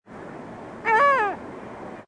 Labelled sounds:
Yellow-legged Gull (Larus michahellis)
- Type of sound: call
- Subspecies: atlantis
- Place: Montaña Clara, Lanzarote, Las Palmas, Canary Islands, Spain
- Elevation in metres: 200
- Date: 2020-01-16 05:00